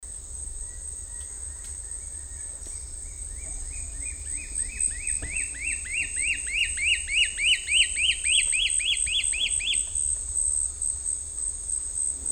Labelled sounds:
Wing-banded Antbird (Myrmornis torquata)
- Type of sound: call, song
- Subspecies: torquata
- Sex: male
- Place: Fredberg proper approach trail, Sipaliwini, Suriname
- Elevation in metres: 130
- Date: 2019-07-28 17:01
- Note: Some 80 m away on the forest floor, moving about feedbing, occasionally finding a post some 50 cm above forest floor to sing single phrases